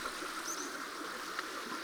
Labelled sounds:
Water Pipit (Anthus spinoletta)
- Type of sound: call, flight call
- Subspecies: blakistoni
- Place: Bayandalai, Ömnögovi, Mongolia
- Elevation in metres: 2300
- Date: 2022-08-19 10:00